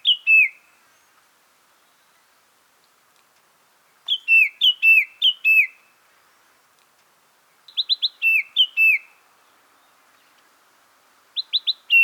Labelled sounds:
White-throated Robin-Chat (Cossypha humeralis)
- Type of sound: song